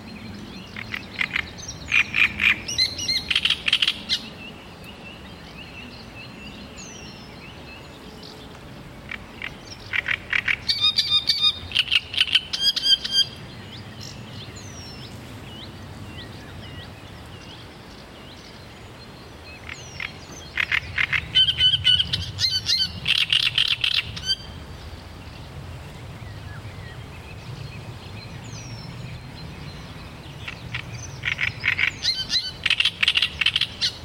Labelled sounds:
Great Reed Warbler (Acrocephalus arundinaceus)
- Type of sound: song